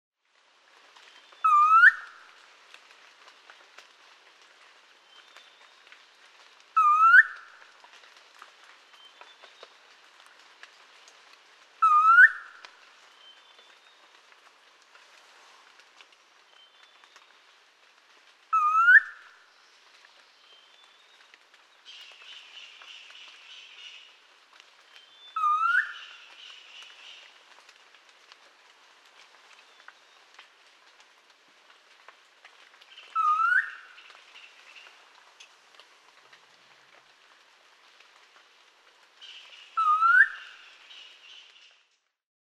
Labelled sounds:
Blue-naped Pitta (Hydrornis nipalensis)
- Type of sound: song
- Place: Eagle Nest, Bompu camp area, Arrunachal Pradesh, India
- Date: 2018-04-01 17:00
- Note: Singing spontaneously after a period of heavy showers (of rain and hail). Still a lot of water dripping from the leaves